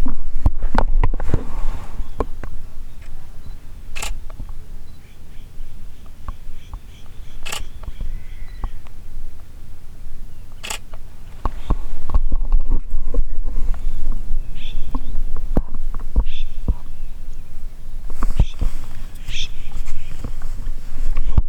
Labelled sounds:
Florida Scrub Jay (Aphelocoma coerulescens)
- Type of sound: call